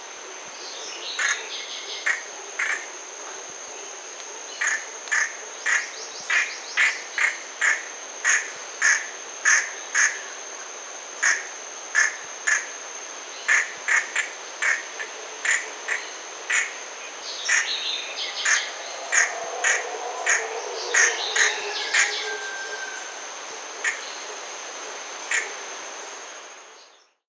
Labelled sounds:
Spot-crowned Barbet (Capito maculicoronatus)
- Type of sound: call
- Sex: male
- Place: Chagres, Provincia de Colón, Panama
- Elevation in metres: 50
- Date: 2019-02-13 16:00